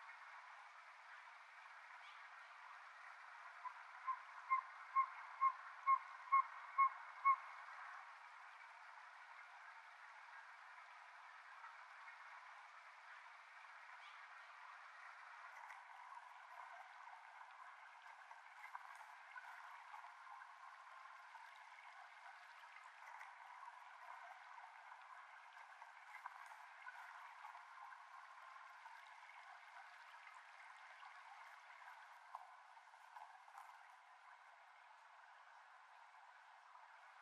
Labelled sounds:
Mountain Pygmy Owl (Glaucidium gnoma)
- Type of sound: song